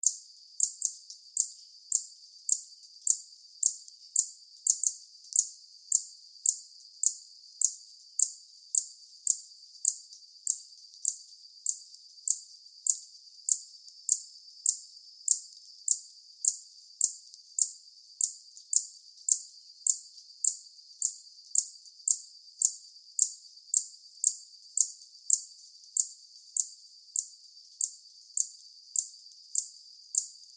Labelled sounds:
Dusky Bush Tanager (Chlorospingus semifuscus)
- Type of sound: song
- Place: Un Poco del Choco, Pichincha, Ecuador
- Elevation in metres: 1700
- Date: 2015-02-09 07:00